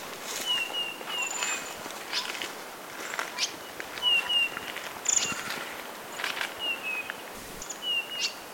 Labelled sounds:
Grey-headed Bullfinch (Pyrrhula erythaca)
- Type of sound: song
- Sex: male
- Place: above Lama Camp, India
- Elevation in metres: 2400
- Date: 2017-03-02 15:00
- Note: Two in treetops 1 km above the camp at 2400m